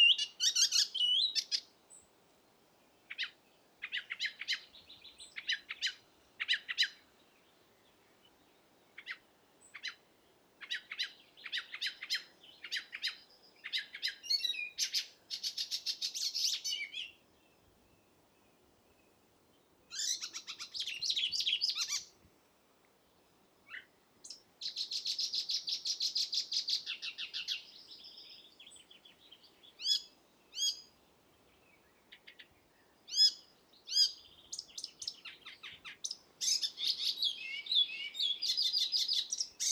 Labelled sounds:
Icterine Warbler (Hippolais icterina)
- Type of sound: song